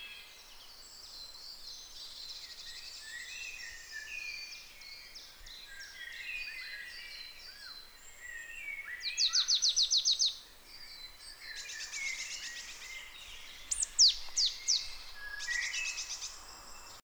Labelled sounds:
Marsh Tit (Poecile palustris)
- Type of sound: song